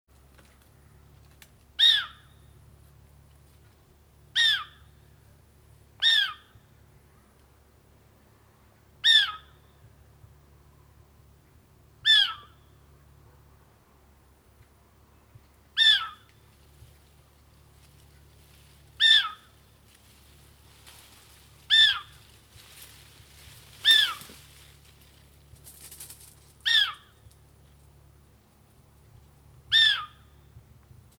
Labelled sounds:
Eurasian Scops Owl (Otus scops)
- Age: juvenile
- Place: Siran, Hérault, Hérault, Languedoc-Roussillon, France
- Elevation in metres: 100
- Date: 2014-07-25 22:00